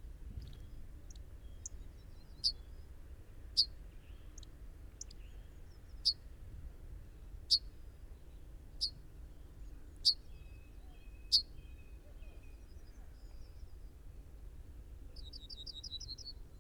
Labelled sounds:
Yellowhammer (Emberiza citrinella)